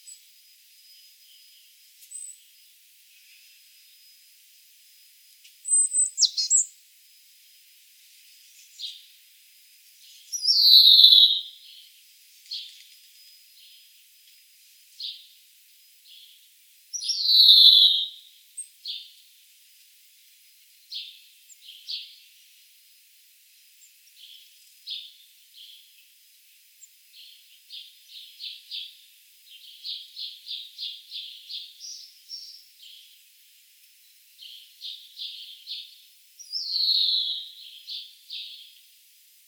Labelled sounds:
European Greenfinch (Chloris chloris)
- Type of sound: song